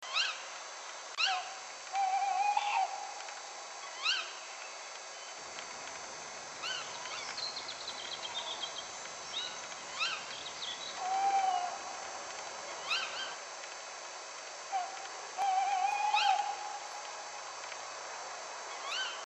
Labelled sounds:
Tawny Owl (Strix aluco)
- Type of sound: song
- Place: Marbæk plantage, Esbjerg Municipality, Region Syddanmark, Denmark
- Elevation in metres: 20
- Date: 2009-04-18 22:30